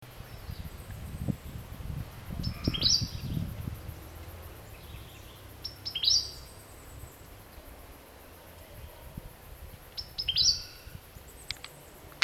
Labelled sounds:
Cabanis's Wren (Cantorchilus modestus)
- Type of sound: song
- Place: Rincón de Dolores, Departamento de Francisco Morazán, Honduras
- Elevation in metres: 1600
- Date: 2017-04-30 10:00